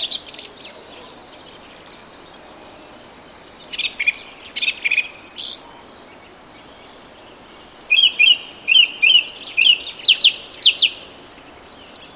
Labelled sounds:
Song Thrush (Turdus philomelos)
- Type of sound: song